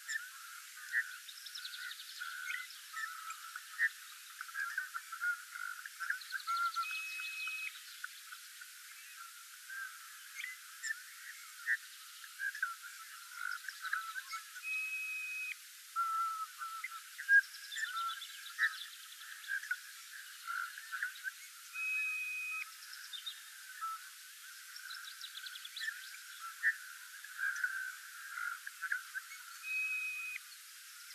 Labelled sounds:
Eurasian Bullfinch (Pyrrhula pyrrhula)